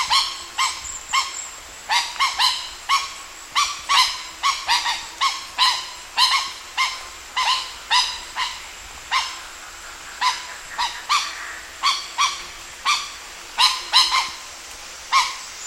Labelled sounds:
Halmahera Paradise-crow (Lycocorax pyrrhopterus)
- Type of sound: call